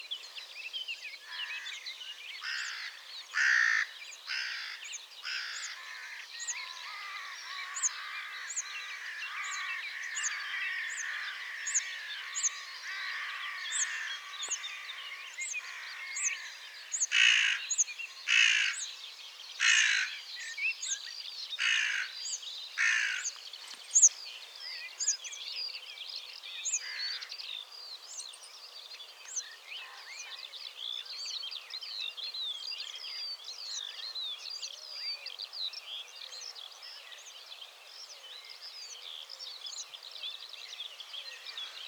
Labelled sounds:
Hawfinch (Coccothraustes coccothraustes)
- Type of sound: flight call
- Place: Davron, Yvelines, Île-de-France, France
- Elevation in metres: 110
- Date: 2020-05-04 07:00